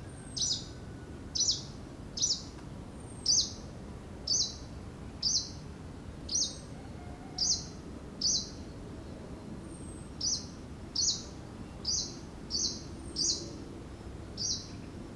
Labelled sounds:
Greenish Warbler (Phylloscopus trochiloides)
- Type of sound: call